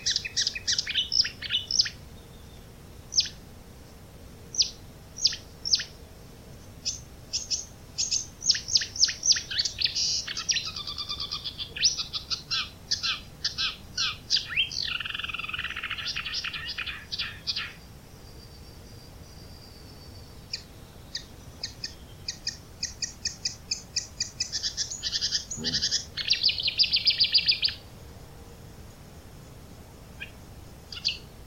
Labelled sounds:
Marsh Warbler (Acrocephalus palustris)
- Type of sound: song
- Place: Kölbäck, Älvestad, Mjölby Municipality, Östergötlands län, Sweden
- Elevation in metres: 70
- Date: 2019-06-20 01:00